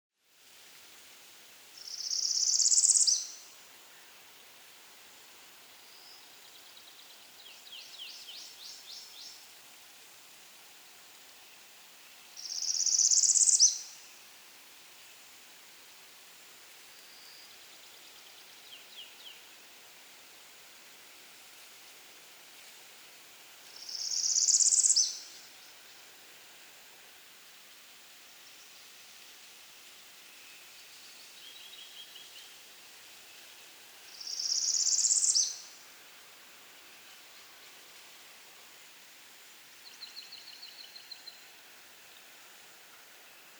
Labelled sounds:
Northern Parula (Setophaga americana)
- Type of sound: song
- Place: Apalachicola National Forest eastern section, Wakulla County, Florida, United States
- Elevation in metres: 20
- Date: 2012-04-15 15:44